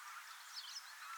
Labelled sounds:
White Wagtail (Motacilla alba)
- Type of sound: flight call, song
- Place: Wijk bij Duurstede, Wijk bij Duurstede, Utrecht, Netherlands
- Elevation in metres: 4
- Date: 2020-10-17 9:46
- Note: Song phrase given a single individual during autumn migration. Olympus LS12 with 2 Primo EM172 mics